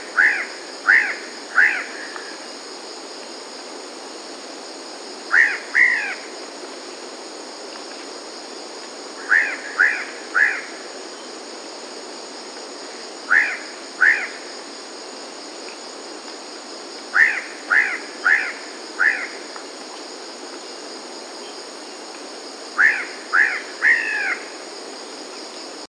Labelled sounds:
Small Crow (Corvus samarensis)
- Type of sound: call